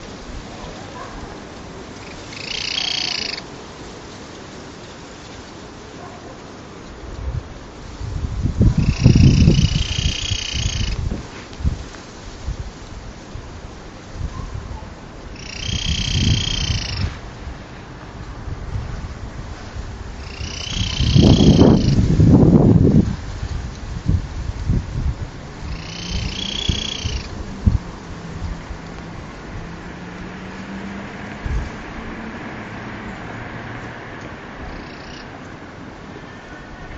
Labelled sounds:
Des Murs's Wiretail (Sylviorthorhynchus desmurii)
- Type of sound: call
- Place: P415 - Circunvalación Sur / Raquimavida (near Valdivia), Valdivia, Los Ríos, Chile
- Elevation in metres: 20
- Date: 2023-07-16 12:30
- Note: *This recording was "normalized" by Audacity. I recorded this audio in the middle of a walk, on the edge of the El Bosque Urban Park. The bird was inside the bush, very close to me